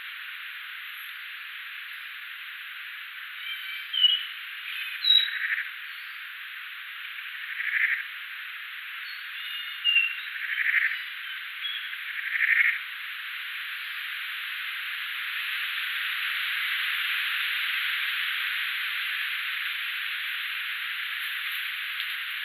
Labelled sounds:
Forest Batis (Batis mixta)
- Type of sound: call